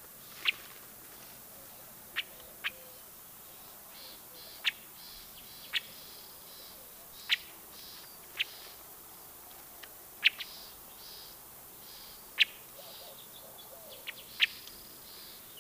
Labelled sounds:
Hepatic Tanager (Piranga hepatica)